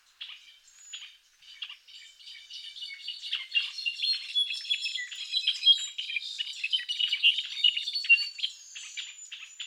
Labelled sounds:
Brown-backed Solitaire (Myadestes occidentalis)
- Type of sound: song
- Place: San Mateo Río Hondo, San Mateo Río Hondo, Oaxaca, Mexico
- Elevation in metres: 2500
- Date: 2021-02-11 08:30